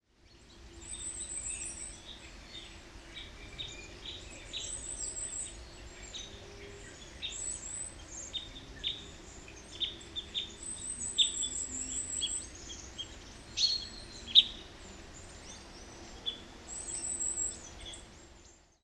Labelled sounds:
Parrot Crossbill (Loxia pytyopsittacus)
- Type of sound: flight call
- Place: Bullmark, Umeå Municipality, Västerbotten County, Sweden
- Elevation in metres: 70
- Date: 2023-09-18 10:00
- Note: SNR 40dB (ISO/ITU). Call type N21